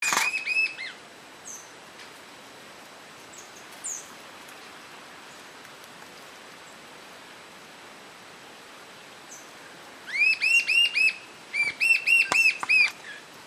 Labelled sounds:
Sibilant Sirystes (Sirystes sibilator)
- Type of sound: song
- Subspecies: sibilator
- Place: Viçosa, Minas Gerais, Brazil
- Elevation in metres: 800
- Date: 2011-09-07 08:30